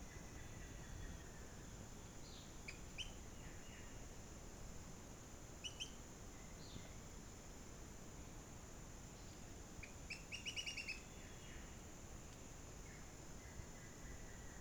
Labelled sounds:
Long-crested Pygmy Tyrant (Lophotriccus eulophotes)
- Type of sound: song